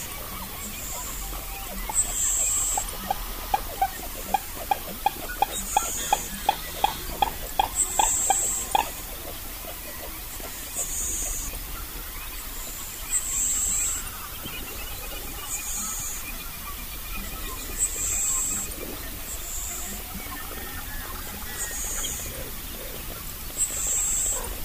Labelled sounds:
American Coot (Fulica americana)
- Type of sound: call
- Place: Sasman No. 336 (near Margo), Division No. 10, Saskatchewan, Canada
- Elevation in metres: 550
- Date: 2013-05-18 04:00